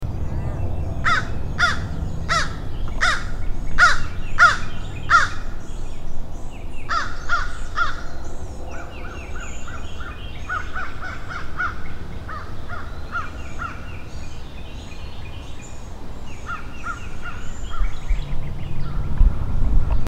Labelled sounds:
American Crow (Corvus brachyrhynchos)
- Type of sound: call
- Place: Prairie Center (near Olathe), Johnson County, Kansas, United States
- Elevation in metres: 300
- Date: 2017-05-15 06:40
- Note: Calls from overflying bird, receding into distance